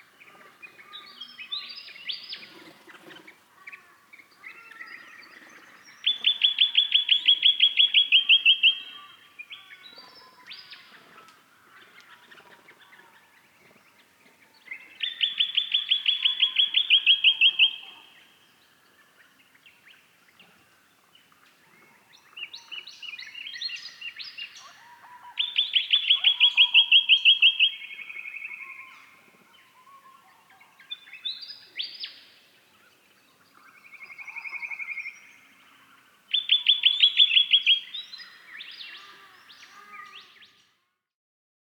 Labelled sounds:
Jacky Winter (Microeca fascinans)
- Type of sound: song